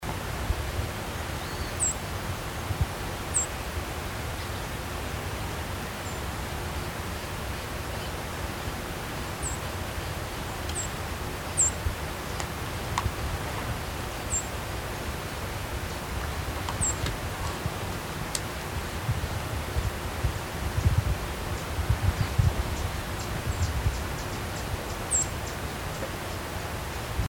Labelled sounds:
Tucuman Mountain Finch (Poospiza baeri)
- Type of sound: call
- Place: Argentina Salta: Finca El Candado, Argentina
- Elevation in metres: 2880
- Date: 2009-03-28 08:15